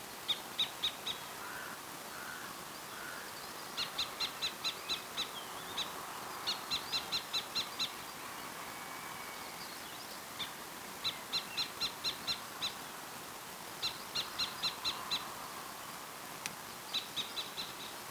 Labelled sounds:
Little Owl (Athene noctua)
- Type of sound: alarm call
- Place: Belleville-en-Beaujolais, Rhône, Auvergne-Rhône-Alpes, France
- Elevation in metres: 200
- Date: 2020-03-28 05:45
- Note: Is this a moorhen call ?